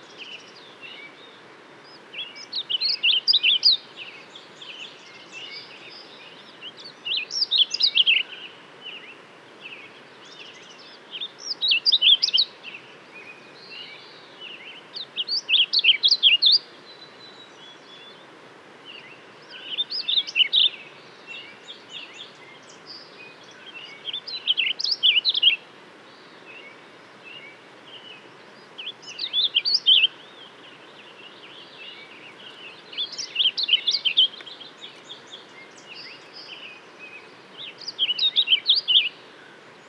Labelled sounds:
Warbling Vireo (Vireo gilvus)
- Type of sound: song